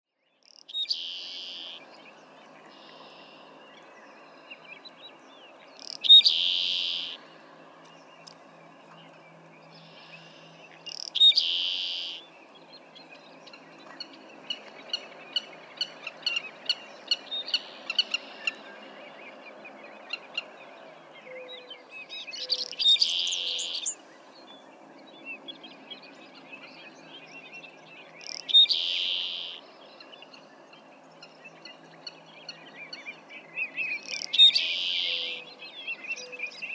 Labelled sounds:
Seaside Sparrow (Ammospiza maritima)
- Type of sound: song
- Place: Plum Island, Newbury, Essex County, Massachusetts, United States
- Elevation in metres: 15
- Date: 2018-06-25 07:30
- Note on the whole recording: bird perched up on taller grass at the back of one of the salt pans, 1 to 1/1/2' above the marsh